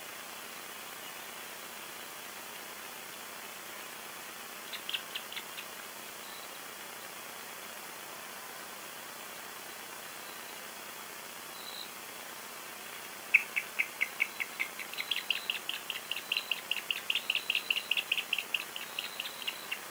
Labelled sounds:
Crested Honey Buzzard (Pernis ptilorhynchus)
- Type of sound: call